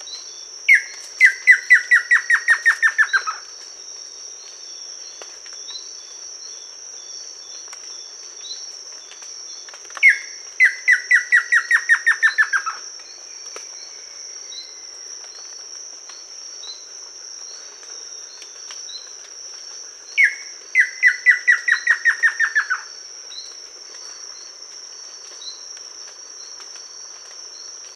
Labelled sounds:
White-lined Antbird (Myrmoborus lophotes)